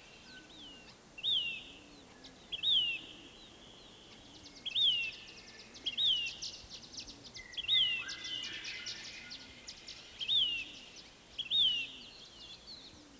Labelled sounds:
Say's Phoebe (Sayornis saya)
- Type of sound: song